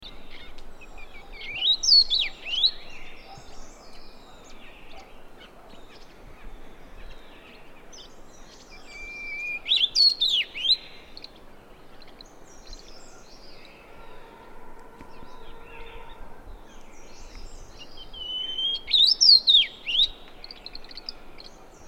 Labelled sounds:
Brown-flanked Bush Warbler (Horornis fortipes)
- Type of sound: song
- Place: Mandal, Chamoli, Uttarakhand, India
- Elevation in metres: 1600
- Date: 2015-03-19 07:00